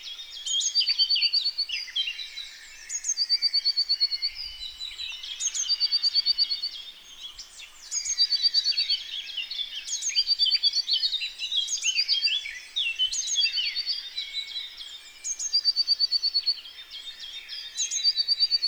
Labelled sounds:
Eurasian Blue Tit (Cyanistes caeruleus)